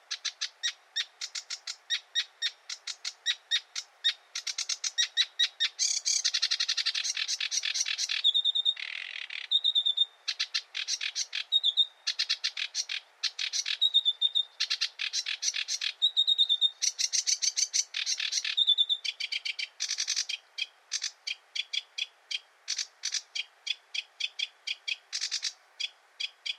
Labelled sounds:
Sedge Warbler (Acrocephalus schoenobaenus)
- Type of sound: song